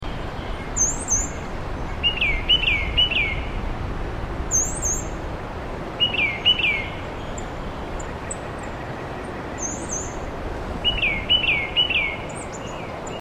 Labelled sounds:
Tufted Titmouse (Baeolophus bicolor)
- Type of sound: call, song
- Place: Lower Moreland (near Huntingdon Valley), Montgomery, Pennsylvania, United States
- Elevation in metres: 40
- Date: 2009-03-09 09:00
- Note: two birds countersinging/calling